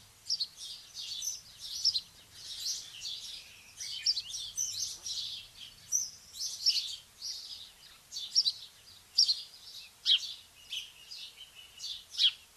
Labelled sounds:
House Sparrow (Passer domesticus)